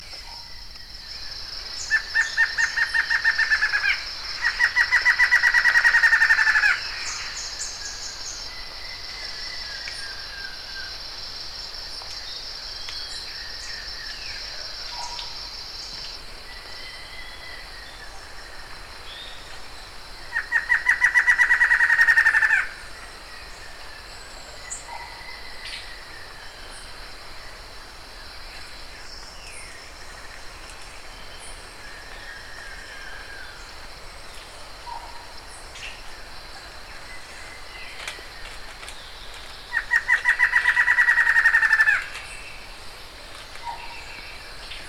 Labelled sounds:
Lined Antshrike (Thamnophilus tenuepunctatus)
- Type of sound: song
- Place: Sumaco road, Napo, Ecuador
- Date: 2006-02-15 07:30
- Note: ID certainty 100%. (Archiv. tape 192 side A track 7 seq. A)